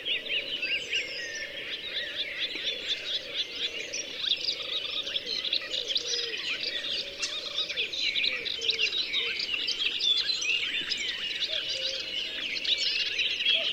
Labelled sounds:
Melodious Warbler (Hippolais polyglotta)
- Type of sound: song